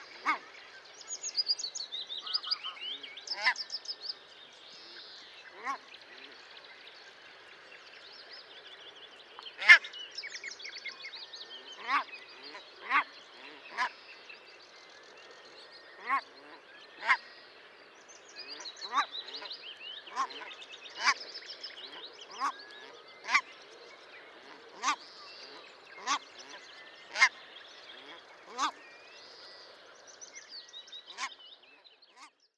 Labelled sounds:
Barnacle Goose (Branta leucopsis)
- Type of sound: anxiety call